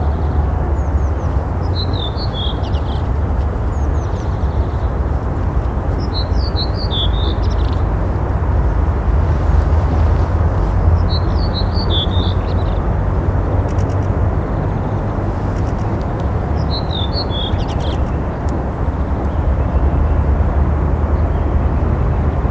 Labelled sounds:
Redwing (Turdus iliacus)
- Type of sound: song